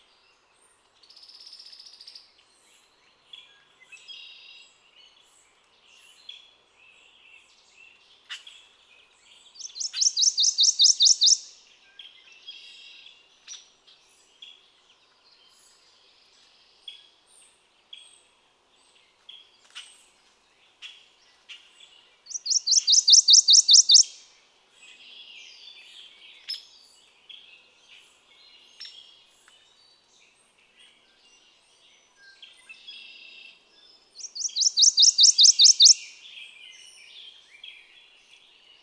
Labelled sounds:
Prothonotary Warbler (Protonotaria citrea)